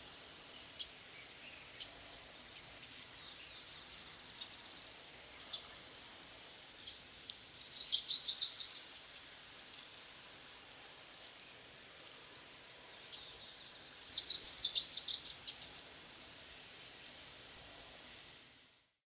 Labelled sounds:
Wilson's Warbler (Cardellina pusilla)